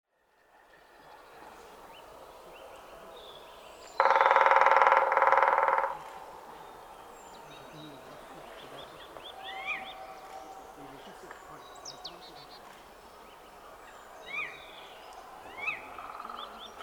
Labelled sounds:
Grey-headed Woodpecker (Picus canus)
- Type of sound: drumming
- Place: Zoniënwoud, Watermaal-Bosvoorde, Belgium
- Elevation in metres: 110
- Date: 2017-03-11